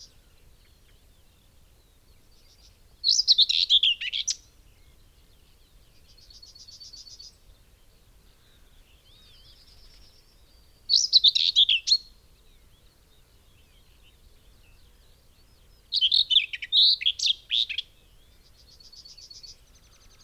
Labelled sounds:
Common Whitethroat (Curruca communis)